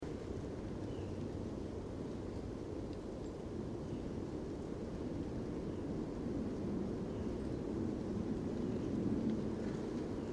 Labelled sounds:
Eurasian Blue Tit (Cyanistes caeruleus)
- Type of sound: song
- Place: Gomshall, Surrey, United Kingdom
- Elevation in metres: 100
- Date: 2018-02-22 14:30